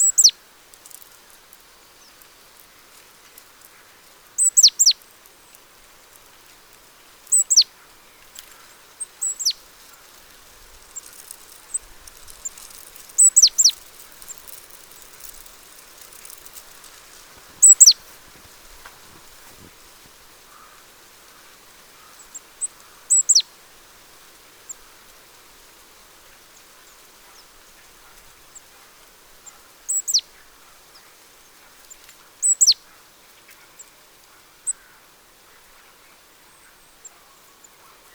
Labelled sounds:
Great Tit (Parus major)
- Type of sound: song